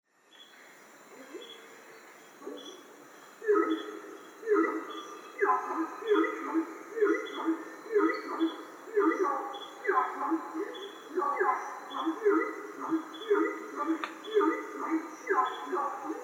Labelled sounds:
Horned Screamer (Anhima cornuta)
- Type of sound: song
- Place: Tipishca Lodge, Madre de Dios, Peru
- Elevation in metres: 220
- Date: 2013-02-21 06:39
- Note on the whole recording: Habitat: Evergreen lowland forest, terra firme, river